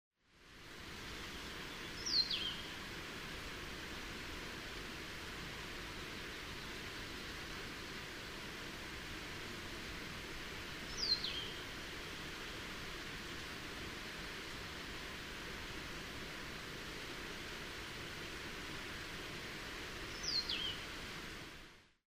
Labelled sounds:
Madagascar Wagtail (Motacilla flaviventris)
- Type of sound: song
- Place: Andasibe-Mantadia National Park, Toamasina, Madagascar
- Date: 2012-10-22 11:00